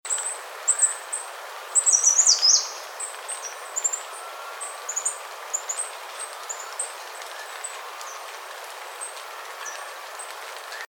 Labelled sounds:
Maroon-backed Accentor (Prunella immaculata)
- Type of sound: call
- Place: Mishmi, above Hunli (3), Arunachal Pradesh, India
- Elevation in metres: 2670
- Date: 2013-04-10 08:47
- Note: High-pitched calls from several birds feeding together on the ground